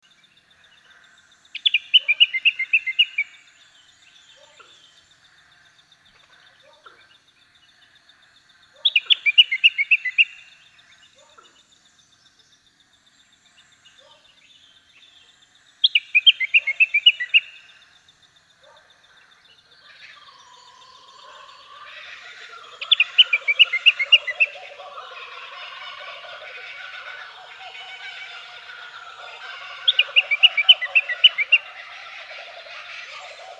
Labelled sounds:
Yellow-faced Honeyeater (Caligavis chrysops)
- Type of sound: song
- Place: Lake Broadwater Conservation Area--Wilga campground, Queensland, Australia
- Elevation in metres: 360
- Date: 2016-01-06 05:35
- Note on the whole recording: songs at dawn from a bird perched high in tall, somewhat open ecualypt woodland